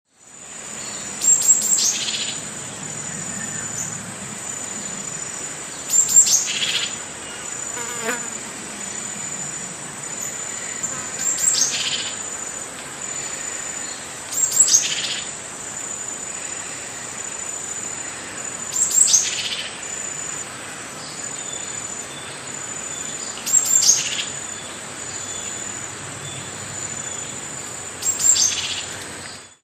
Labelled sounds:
Great Tit (Parus major)
- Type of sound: alarm call
- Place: KSNP; Kuala Selangor, Selangor, Malaysia
- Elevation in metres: 10
- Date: 2015-12-15 14:00